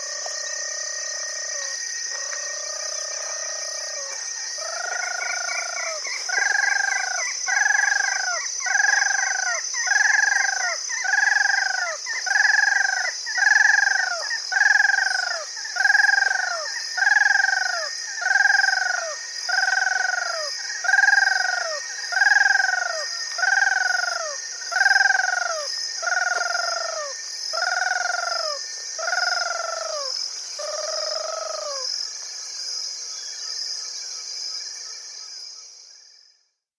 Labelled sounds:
Ash-throated Crake (Mustelirallus albicollis)
- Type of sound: song
- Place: Reserva Ecológica de Guapi Açu (REGUA), RJ, Brazil
- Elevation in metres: 30
- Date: 2015-11-22 18:30